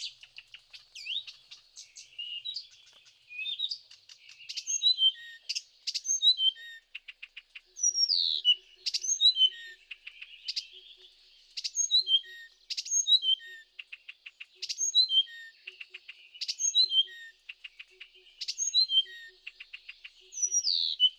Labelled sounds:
Blyth's Reed Warbler (Acrocephalus dumetorum)
- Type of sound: song